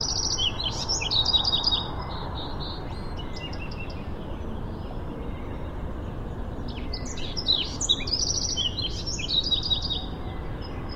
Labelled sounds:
House Wren (Troglodytes aedon)
- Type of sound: song
- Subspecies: brunneicollis
- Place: Lomas de Tecamachalco, Mexico DF, Mexico
- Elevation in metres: 2400
- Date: 2016-03-05 06:30